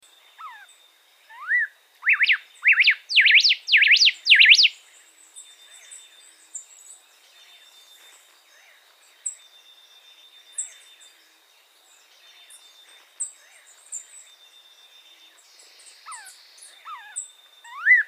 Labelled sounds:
Blue-winged Mountain Tanager (Anisognathus somptuosus)
- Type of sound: song
- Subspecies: flavinucha
- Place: Abra Maruncunca, Puno, Peru
- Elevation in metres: 2050
- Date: 2009-11-09 06:00